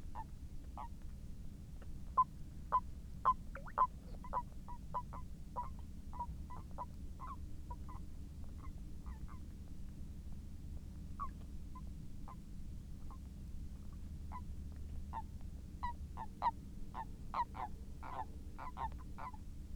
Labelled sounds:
Common Toad (Bufo bufo)
- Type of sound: advertisement call